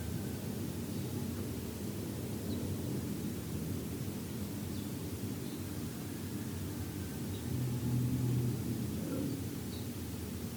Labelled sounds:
Ortolan Bunting (Emberiza hortulana)